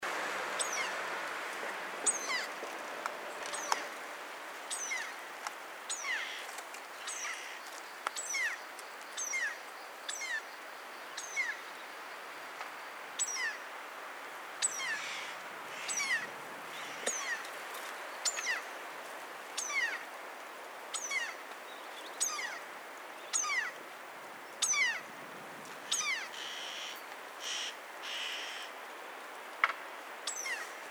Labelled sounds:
Cream-backed Woodpecker (Campephilus leucopogon)
- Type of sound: call, drumming
- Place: Presa near Comarapa, Santa Cruz, Bolivia
- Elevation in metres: 1700
- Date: 2014-09-10 14:30
- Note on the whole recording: Calls and some light drums from a female in response to playback (from Birds of Bolivia DVD) perched about 3-5m up in small deciduous trees in arid deciduous woodland on slope